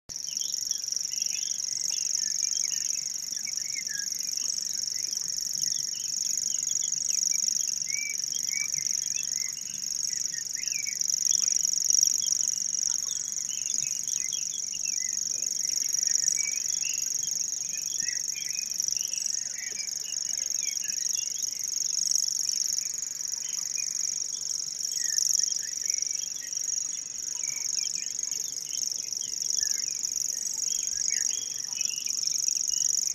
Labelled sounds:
Common Grasshopper Warbler (Locustella naevia)
- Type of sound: song
- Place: Dahme-Spreewald (near Heidesee), Brandenburg, Germany
- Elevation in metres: 30
- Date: 2018-05-22 04:16